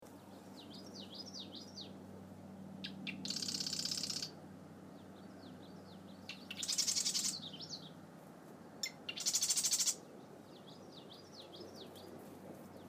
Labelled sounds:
Marsh Wren (Cistothorus palustris)
- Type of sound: song
- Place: Laguna Dam Conservation Area, Yuma County, Arizona, United States
- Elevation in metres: 50
- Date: 2016-04-26 07:00